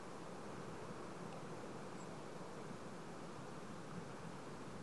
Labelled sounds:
European Robin (Erithacus rubecula)
- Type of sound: nocturnal flight call
- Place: Derrynafinnia, County Cork, Ireland
- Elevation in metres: 0
- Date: 2022-09-28 00:00